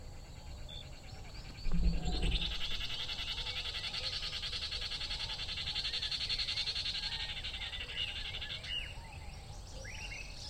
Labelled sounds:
Boucard's Wren (Campylorhynchus jocosus)
- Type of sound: song
- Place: Presa de los carros, Chietla, Puebla, Mexico
- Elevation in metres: 1100
- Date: 2016-07-14 09:30